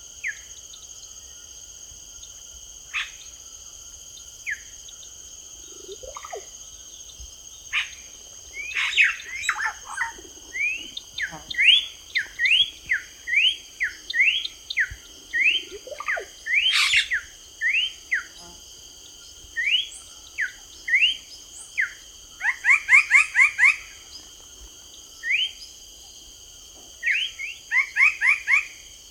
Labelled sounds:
Orange-backed Troupial (Icterus croconotus)
- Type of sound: song